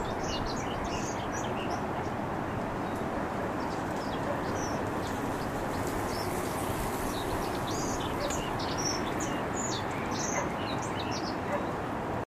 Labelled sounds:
Black-faced Bunting (Emberiza spodocephala)
- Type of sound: song